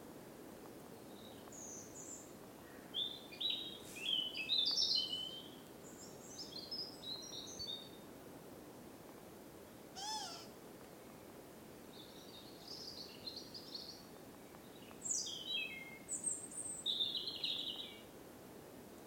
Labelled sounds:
Long-eared Owl (Asio otus)
- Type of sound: call